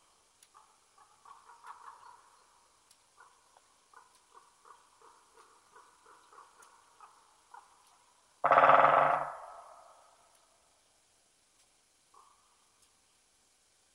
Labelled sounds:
Great Spotted Woodpecker (Dendrocopos major)